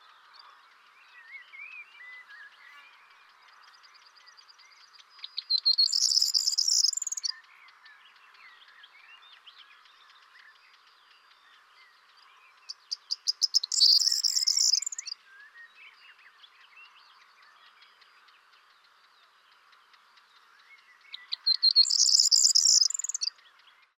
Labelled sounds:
Corn Bunting (Emberiza calandra)
- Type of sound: song